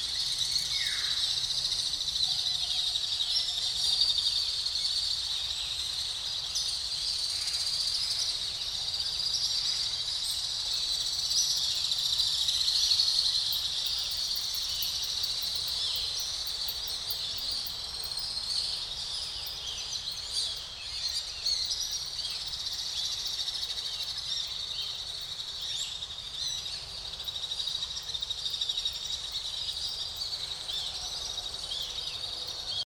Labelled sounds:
Alpine Swift (Tachymarptis melba)